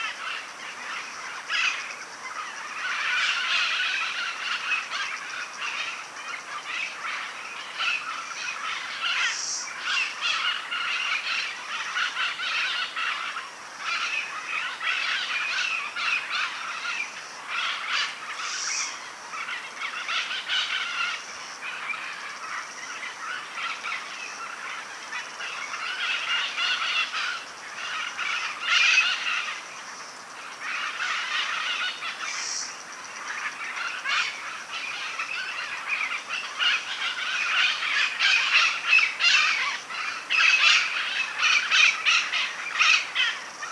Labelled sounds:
Mitred Parakeet (Psittacara mitratus)